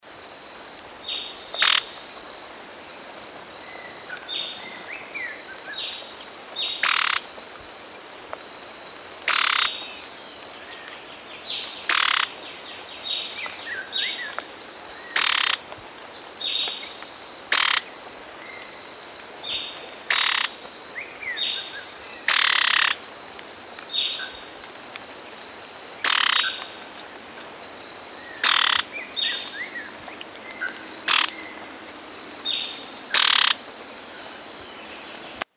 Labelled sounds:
Rufous-capped Spinetail (Synallaxis ruficapilla)
- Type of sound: call
- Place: Ubatuba, SP. Folha Seca, Brazil
- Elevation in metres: 10
- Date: 1995-07-21 07:00